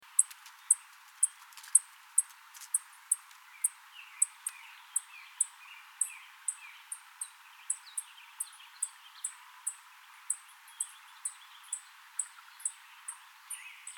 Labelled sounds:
Orange-crowned Warbler (Leiothlypis celata)
- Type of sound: call
- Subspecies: orestera
- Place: Routt County, Colorado, United States
- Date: 2007-06-19 19:50
- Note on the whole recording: calls from a pair near the nest